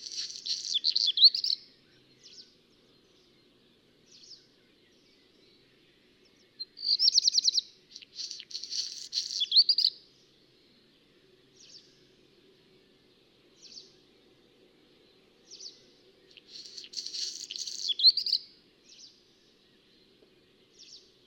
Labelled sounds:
Black Redstart (Phoenicurus ochruros)
- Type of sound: song